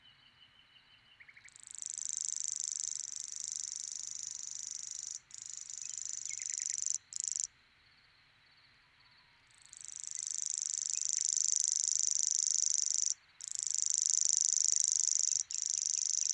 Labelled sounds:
Common Grasshopper Warbler (Locustella naevia)
- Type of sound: song
- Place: Chassey, Côte-d'Or, Bourgogne-Franche-Comté, France
- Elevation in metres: 300
- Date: 2021-05-27 22:20